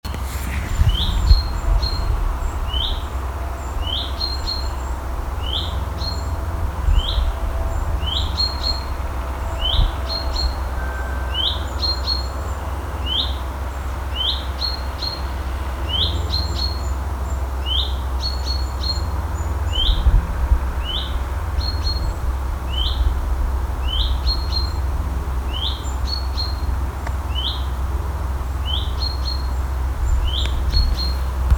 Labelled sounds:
Common Chaffinch (Fringilla coelebs)
- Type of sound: call
- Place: Savigny-lès-Beaune, Côte-d'Or, Bourgogne Franche-Comté, France
- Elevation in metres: 260
- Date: 2017-07-23 11:00
- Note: Forest above vineyards. I think this is two Great Tits calling at each other. The two seemed to come from two slightly different positions in the bush, but it might have been a single bird. In looking at Great Tit calls the seem to be mainly down slurs and not up slurs like this bird(s). When they are up slurs most seam to come after the constant pitch whistles and rather than before. This is what made me think it might be something else, that I haven't considered. Any help would be appreciated. Gary